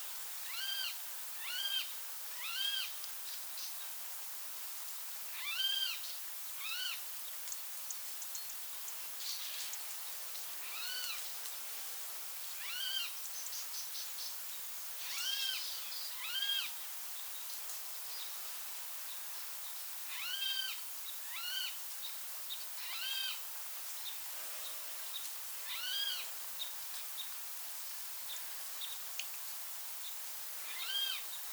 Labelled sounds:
Water Rail (Rallus aquaticus)
- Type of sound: call